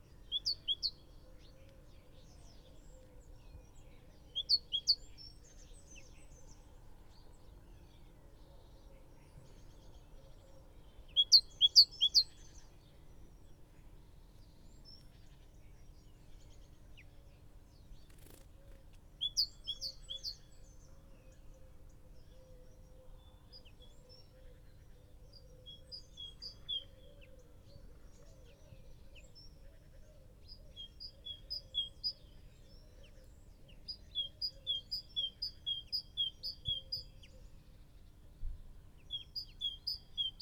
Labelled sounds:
Great Tit (Parus major)
- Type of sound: call